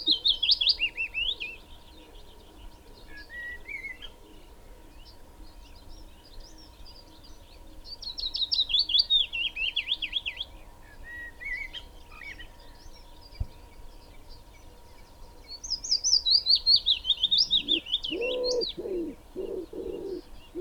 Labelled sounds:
Willow Warbler (Phylloscopus trochilus)
- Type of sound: song